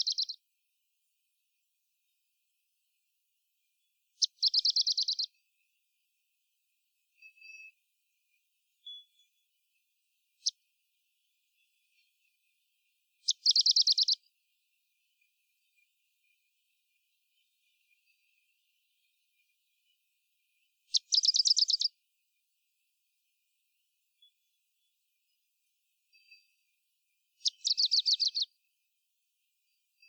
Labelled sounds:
Tickell's Leaf Warbler (Phylloscopus affinis)
- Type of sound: song